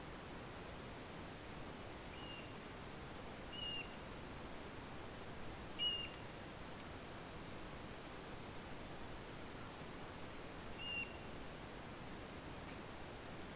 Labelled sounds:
European Golden Plover (Pluvialis apricaria)
- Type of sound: nocturnal flight call
- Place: Great Britain (near London), Greater London, England, United Kingdom
- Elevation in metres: 70
- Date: 2020-12-07 03:45